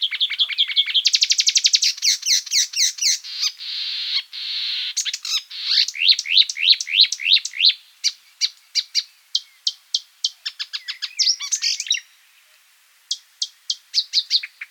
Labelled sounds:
Marsh Warbler (Acrocephalus palustris)
- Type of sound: song